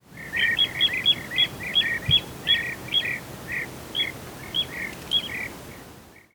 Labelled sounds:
Little Ringed Plover (Charadrius dubius)
- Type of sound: call
- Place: Castro Marim, Castro Marim, Faro, Portugal
- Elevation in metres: 0
- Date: 2022-08-13 08:52